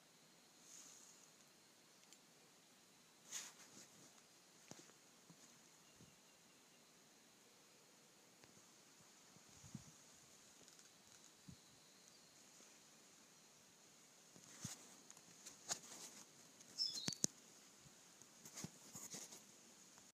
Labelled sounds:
Anianiau (Magumma parva)
- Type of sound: call